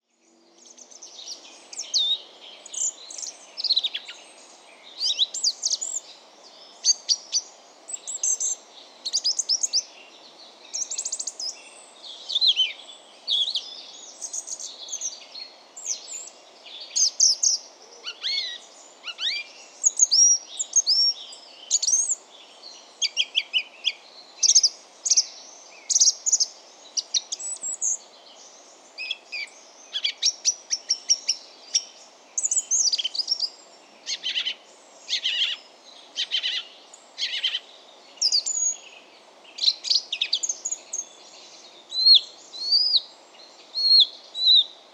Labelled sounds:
Song Thrush (Turdus philomelos)
- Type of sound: song
- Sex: male
- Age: adult
- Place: Sisalde, Ames, A Coruña, Galicia, Spain
- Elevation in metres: 30
- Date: 2024-01-30 18:30
- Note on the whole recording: SNR 51dB (ISO/ITU). Two males two meters apart at the top of two pine trees singing. The First sings from the beginning until 1:57 and leaves, and then the second begins to sing. In both there are probable imitations of tits, finches, gray and pied wagtails, blackbird, firecrest, etc